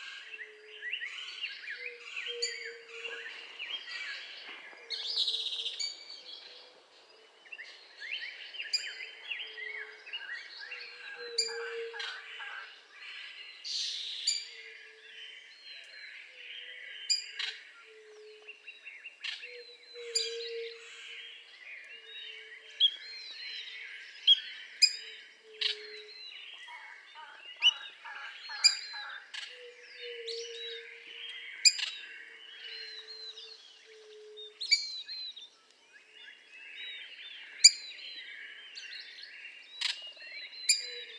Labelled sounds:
Thick-billed Kingbird (Tyrannus crassirostris)
- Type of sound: call